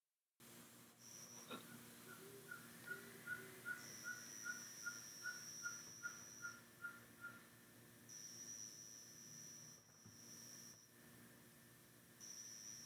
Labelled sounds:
Ferruginous Pygmy Owl (Glaucidium brasilianum)
- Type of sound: call
- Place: El Zamorano, San Antonio de Oriente, Francisco Morazán, Honduras
- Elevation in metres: 800
- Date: 2016-03-07 22:15
- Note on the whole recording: Recorded from inside my house at around 10:15 at night. Both a Ferruginous Pygmy-Owl and a Great Horned Owl. The GHO started calling first and then after a bit the FPO responded